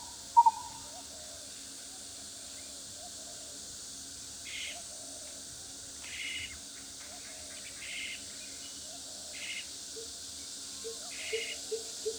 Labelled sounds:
Lesser Coucal (Centropus bengalensis)
- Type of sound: song